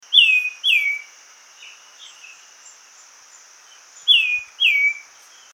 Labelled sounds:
Common Iora (Aegithina tiphia)
- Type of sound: call?
- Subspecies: multicolor
- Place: Sinharaja NP, Ratnapura, Sri Lanka
- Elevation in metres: 500
- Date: 2014-12-14